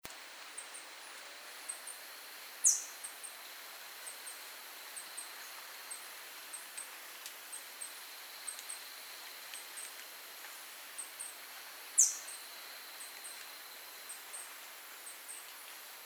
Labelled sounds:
Rusty-winged Barbtail (Premnornis guttuliger)
- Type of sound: call
- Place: Paty Trail, Carpish Mountains, Huanuco, Peru
- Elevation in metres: 2300
- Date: 2012-06-09 13:25
- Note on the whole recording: Natural calls from adult. High-pitched 'ti-ti' may be begging calls from young. Nest not encountered, but adults repreatedly approached mossy trunk with food, about 4m up off ground